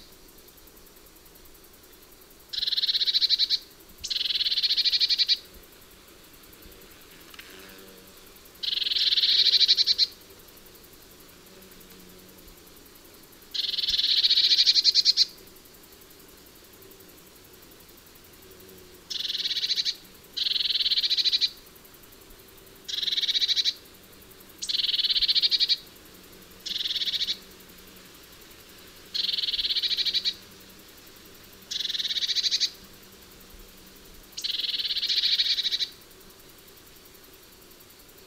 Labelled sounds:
Eurasian Blue Tit (Cyanistes caeruleus)
- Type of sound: call